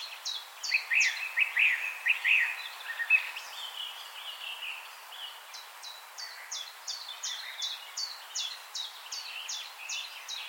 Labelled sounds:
Song Thrush (Turdus philomelos)
- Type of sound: song